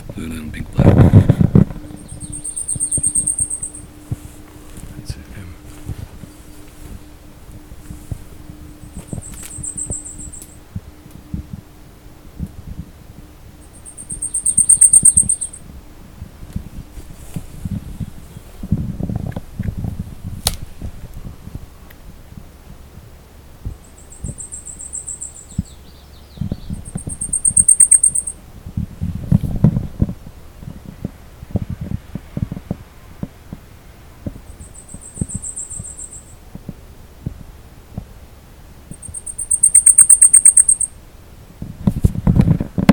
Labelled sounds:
Blackpoll Warbler (Setophaga striata)
- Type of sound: song
- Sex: male
- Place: Seal Island, Yarmouth County, Nova Scotia, Canada
- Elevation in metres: 10
- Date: 2016-06-05 08:15
- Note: Recorded on Seal Island. Unbanded male counter-singing with another BLPW